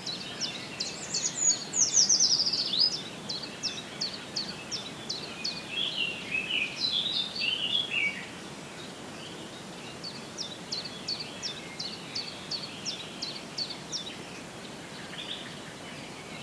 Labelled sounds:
Eurasian Treecreeper (Certhia familiaris)
- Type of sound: song